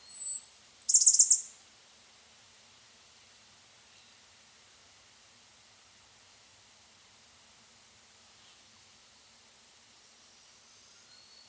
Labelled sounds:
Blackburnian Warbler (Setophaga fusca)
- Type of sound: song